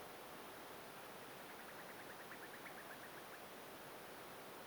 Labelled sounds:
Common Cuckoo (Cuculus canorus)
- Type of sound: nocturnal flight call
- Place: Merville-Franceville-Plage, Calvados, Normandie, France
- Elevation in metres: 10
- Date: 2020-05-02 23:15